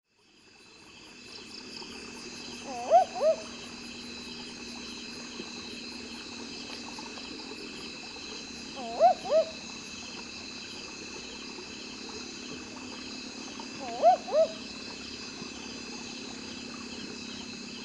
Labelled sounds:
Barking Owl (Ninox connivens)
- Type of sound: song
- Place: Lolobata National Park, Binagara Halmahera, Indonesia
- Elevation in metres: 190
- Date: 2015-01-03 21:18